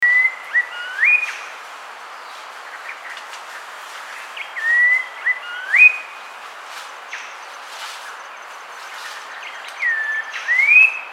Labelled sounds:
Tanzanian Illadopsis (Illadopsis distans)
- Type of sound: song
- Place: Amani Forest Reserve, Road to Amani from Muheza, Tanga Region, Tanzania
- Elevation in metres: 420
- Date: 2017-10-18 07:20